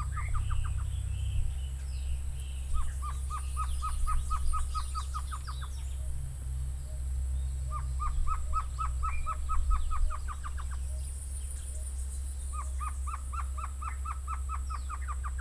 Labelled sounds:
Great Antshrike (Taraba major)
- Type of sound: song